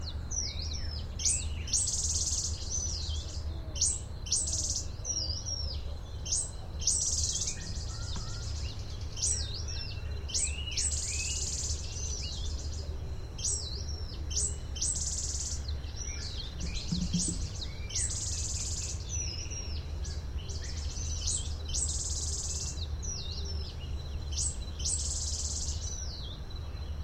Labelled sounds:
Black-chested Sparrow (Peucaea humeralis)
- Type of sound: song
- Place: CAmino a los limones Tlayecac Morelos, Mexico
- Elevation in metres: 1400
- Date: 2016-07-13 06:30
- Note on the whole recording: wildtronics mono amplified DR05 TRIPOD DAWN SONG